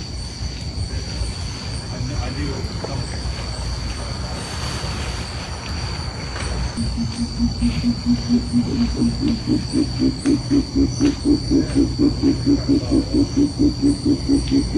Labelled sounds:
Philippine Eagle-Owl (Bubo philippensis)
- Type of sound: call